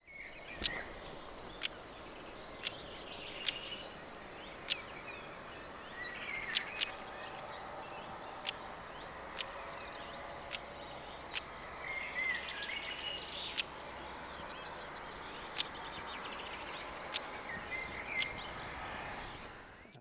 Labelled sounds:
European Stonechat (Saxicola rubicola)
- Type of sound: alarm call
- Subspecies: rubicola
- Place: Anterrieux, Cantal, Auvergne-Rhône-Alpes, France
- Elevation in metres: 1000
- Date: 2016-06-05 19:35